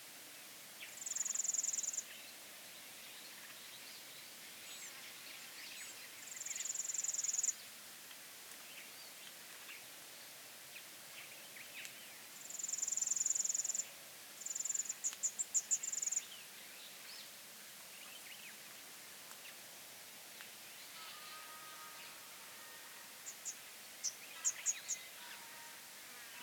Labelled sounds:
Fire-fronted Bishop (Euplectes diadematus)
- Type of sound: song